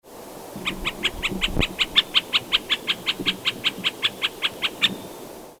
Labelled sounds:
Middle Spotted Woodpecker (Dendrocoptes medius)
- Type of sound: call
- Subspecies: medius
- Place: Białowieża Forest, Poland
- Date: 2009-12-05 14:00